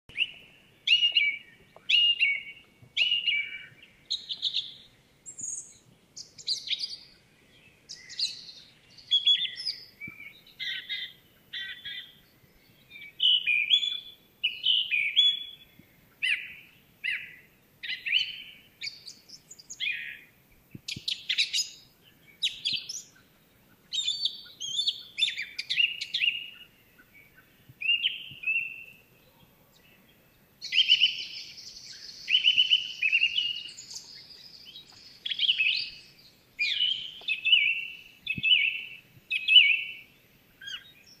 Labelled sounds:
Song Thrush (Turdus philomelos)
- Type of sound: song
- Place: Brandenburg (near Tauche), Brandenburg, Germany
- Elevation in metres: 70
- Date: 2017-03-19 05:37